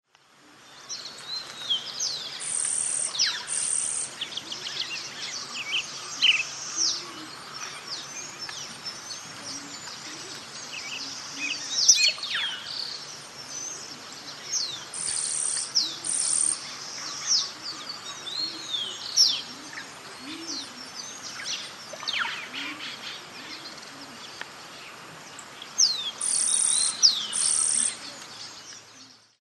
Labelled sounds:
Yellow-browed Sparrow (Ammodramus aurifrons)
- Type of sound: song
- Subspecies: aurifrons
- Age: juvenile
- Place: Tundayme (ECSA camp), Zamora Chinchipe, Ecuador
- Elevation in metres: 850
- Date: 2018-11-28 07:00